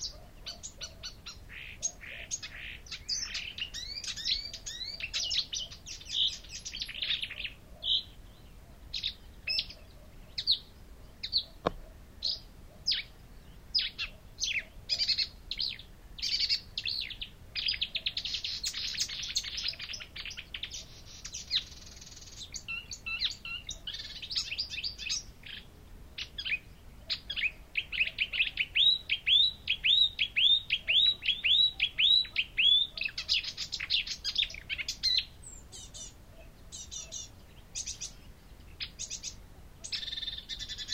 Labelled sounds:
Marsh Warbler (Acrocephalus palustris)
- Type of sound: song